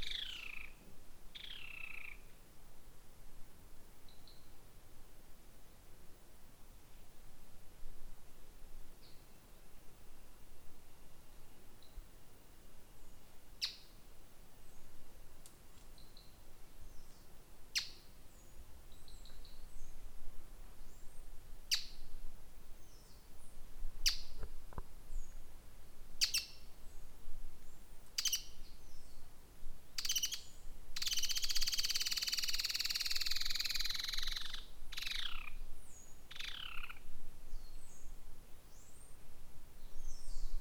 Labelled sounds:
Ash-colored Tapaculo (Myornis senilis)